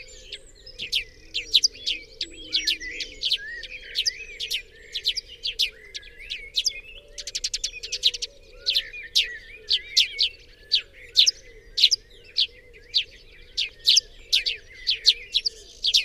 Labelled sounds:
Eurasian Tree Sparrow (Passer montanus)